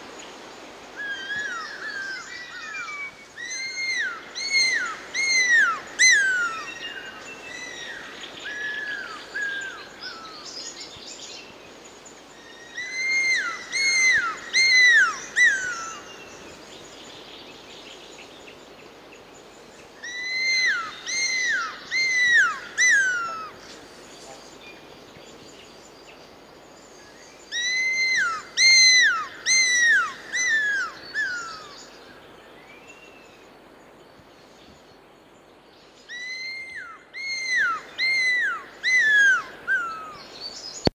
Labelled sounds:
Cuckoo Roller (Leptosomus discolor)
- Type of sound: song